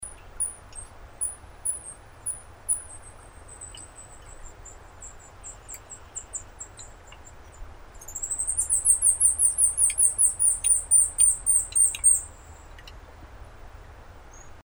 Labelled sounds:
Speckled Hummingbird (Adelomyia melanogenys)
- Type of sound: call
- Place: Florencia, Caquetá, Colombia
- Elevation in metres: 1400
- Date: 2020-06-13 11:30